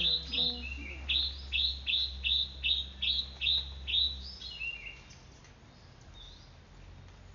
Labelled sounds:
White-breasted Wood Wren (Henicorhina leucosticta)
- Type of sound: call
- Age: adult
- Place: Arenal Observatory Lodge, San Ramón, Alajuela Province, Costa Rica
- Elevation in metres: 750
- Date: 2021-11-10 08:26
- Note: No modification other than trimming out human voices as much as possible. Same individual as recording XC766438